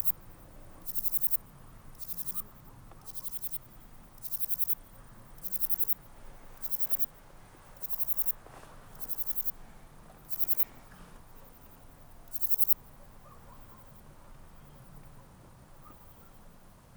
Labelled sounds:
Platycleis intermedia
- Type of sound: calling song